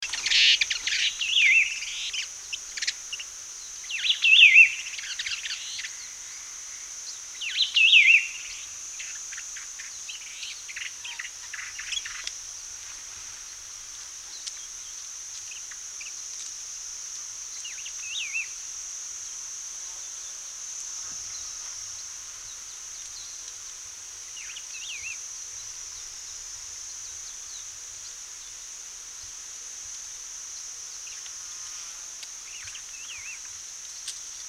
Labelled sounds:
Black-faced Laughingthrush (Trochalopteron affine)
- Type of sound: call
- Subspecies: bethelae
- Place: Dangchhu, old highway, Wangdue Phodrang, Bhutan
- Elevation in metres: 3400
- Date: 2019-11-11 09:34